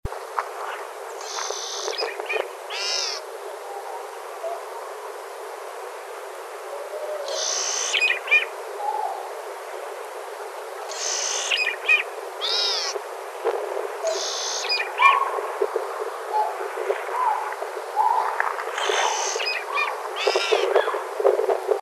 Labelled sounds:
Mourning Sierra Finch (Rhopospina fruticeti)
- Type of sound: song
- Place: Laguna Blanca-Catamarca-Argentina, Argentina
- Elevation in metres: 3100
- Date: 2008-02-08 11:00